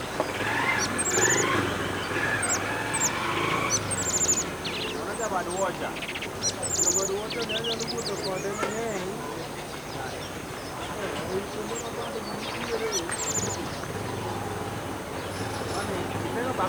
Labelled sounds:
Swamp Flycatcher (Muscicapa aquatica)
- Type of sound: call, song
- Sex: female, male
- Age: adult
- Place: West Kolwa (near Kisumu), Kisumu Central, Kisumu County, Kenya
- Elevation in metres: 1100
- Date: 2023-06-06 16:00